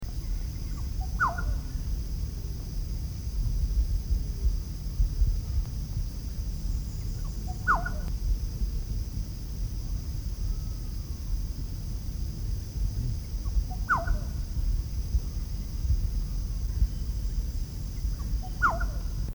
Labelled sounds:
Dusky-brown Oriole (Oriolus phaeochromus)
- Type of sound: song
- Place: Kali Batu Putih, Halmahera, Indonesia
- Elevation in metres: 70